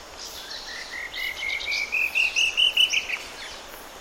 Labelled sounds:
Square-tailed Drongo-Cuckoo (Surniculus lugubris)
- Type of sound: call
- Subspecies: brachyurus
- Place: Borneo Rainforest Lodge, Danum Valley, Sabah, Borneo, Malaysia
- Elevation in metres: 170
- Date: 2015-01-14 08:00